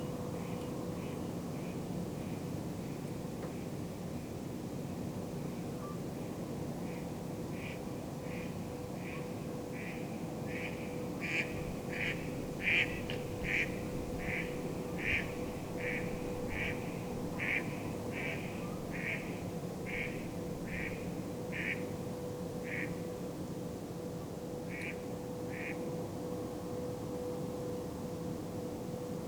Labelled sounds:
Mallard (Anas platyrhynchos)
- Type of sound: nocturnal flight call
- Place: Moeskroen, Henegouwen, Waals Gewest, Belgium
- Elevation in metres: 30
- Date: 2020-04-16 00:30